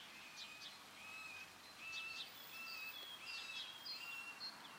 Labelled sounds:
Middle Spotted Woodpecker (Dendrocoptes medius)
- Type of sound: call
- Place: 01630 Sergy, France
- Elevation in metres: 550
- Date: 2012-03-23 11:00